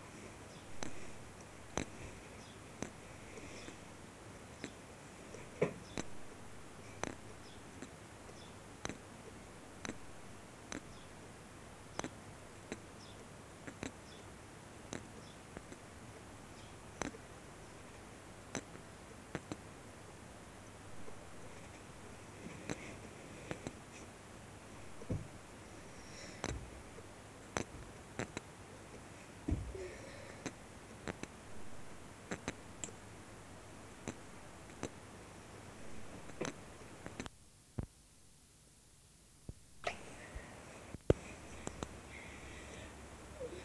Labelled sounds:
Poecilimon bilgeri
- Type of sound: calling song